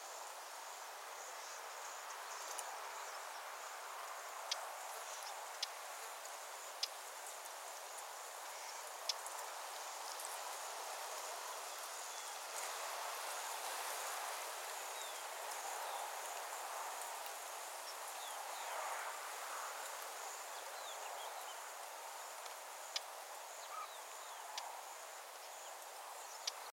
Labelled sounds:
Upcher's Warbler (Hippolais languida)
- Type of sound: call